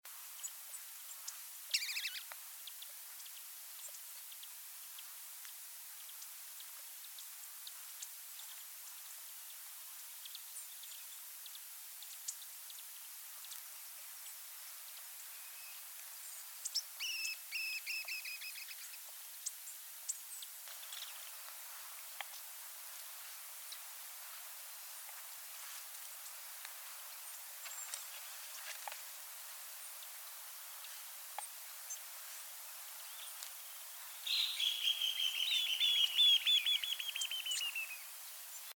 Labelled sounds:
Narrow-billed Woodcreeper (Lepidocolaptes angustirostris)
- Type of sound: call, song
- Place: Agua Blanca, Santa Cruz, Bolivia
- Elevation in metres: 500
- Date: 2001-09-25 08:30
- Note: Natural calls and song between two individuals (unseen) in low chaco woodland. Some intervals removed